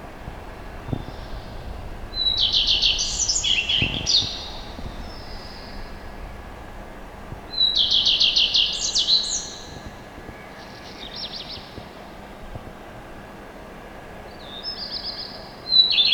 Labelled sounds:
Common Redstart (Phoenicurus phoenicurus)
- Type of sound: song